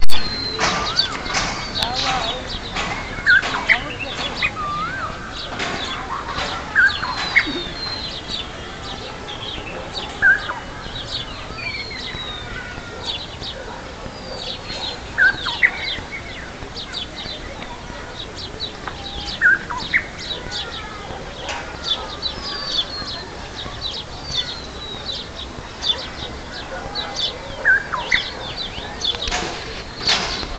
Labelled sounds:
Rusty-cheeked Scimitar Babbler (Pomatorhinus erythrogenys)
- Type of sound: call
- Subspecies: erythrogenys
- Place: Shimla, Shimla, Himachal Pradesh, India
- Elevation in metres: 1900
- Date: 2014-06-26 18:00
- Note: Found next to a garden which has many buildings around it